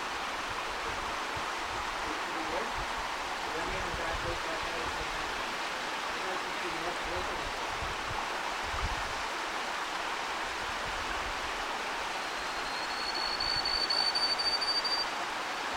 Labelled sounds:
Luzon Water Redstart (Phoenicurus bicolor)